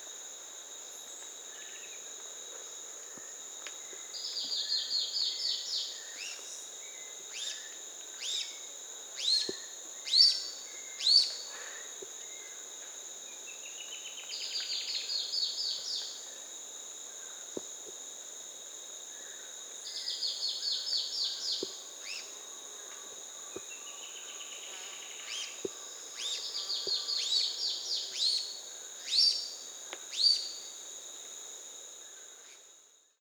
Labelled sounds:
Orange-eyed Flatbill (Tolmomyias traylori)
- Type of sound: song